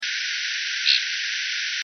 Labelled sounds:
Dickcissel (Spiza americana)
- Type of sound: flight call
- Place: United States Caroline New York Nocturnal Flight Call Recording Station, United States
- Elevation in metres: 420
- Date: 2013-09-24 00:00
- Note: Nocturnal Flight Call recorded between midnight and 6 AM